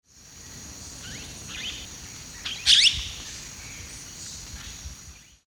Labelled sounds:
Orange-cheeked Parrot (Pyrilia barrabandi)
- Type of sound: flight call
- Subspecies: barrabandi
- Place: Orellana: 'Maxus' road km 37 (27 km SSE Pompeya), Ecuador
- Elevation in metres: 250
- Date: 1994-07-02 6:50